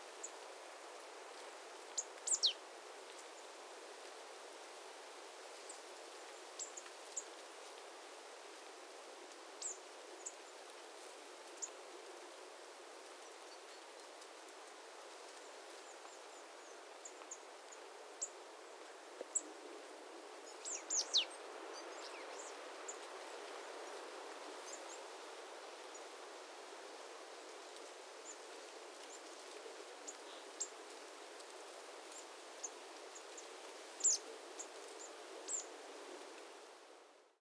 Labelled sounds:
Marsh Tit (Poecile palustris)
- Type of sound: call